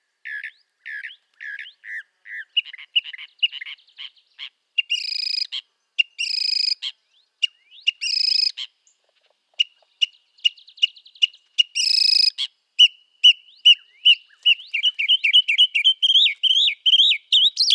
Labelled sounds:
Northern Mockingbird (Mimus polyglottos)